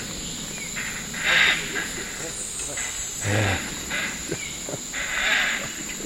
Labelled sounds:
Black Hornbill (Anthracoceros malayanus)
- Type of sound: call
- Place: Rainforest Discovery Center, Forest Trail, Sepilok, Sandakan, Sabah, Malaysia
- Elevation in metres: 20
- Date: 2015-01-09 08:00